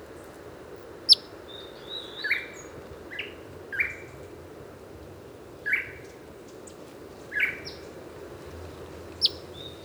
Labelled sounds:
Ash-throated Casiornis (Casiornis fuscus)
- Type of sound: call
- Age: adult
- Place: Damião, Paraíba, Brazil
- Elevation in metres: 600
- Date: 2022-10-31 09:00